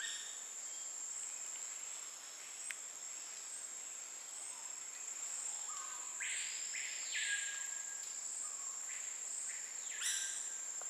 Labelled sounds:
Guianan Red Cotinga (Phoenicircus carnifex)
- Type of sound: call